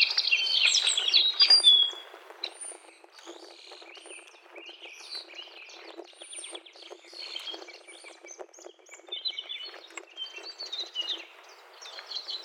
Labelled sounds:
Song Thrush (Turdus philomelos)
- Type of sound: song